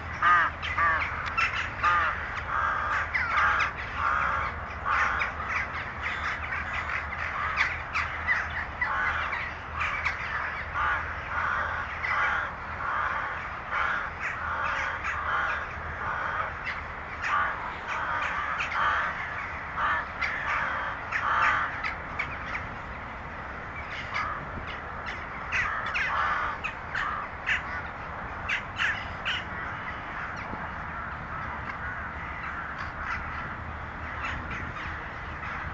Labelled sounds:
Western Jackdaw (Coloeus monedula)